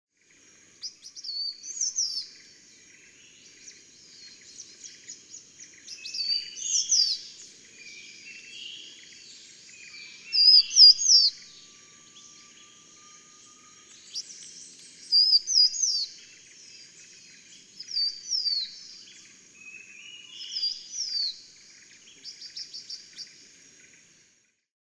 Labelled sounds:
Green Iora (Aegithina viridissima)
- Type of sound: song
- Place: Rainforest Discovery Center, Sepilok, Sabah, Borneo, Malaysia
- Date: 2017-02-10 08:00
- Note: Song and call in flight at end